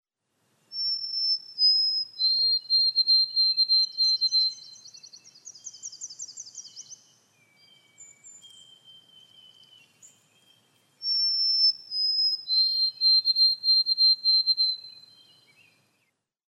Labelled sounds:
White-throated Sparrow (Zonotrichia albicollis)
- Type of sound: song
- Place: Algonquin Provincial Park, Ontario, Canada
- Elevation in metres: 50
- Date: 2008-05-26